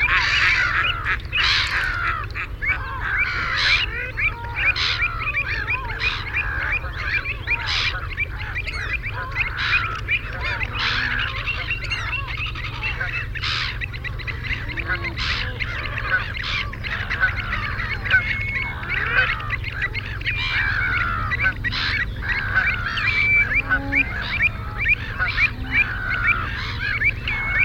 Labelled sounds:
Pied Avocet (Recurvirostra avosetta)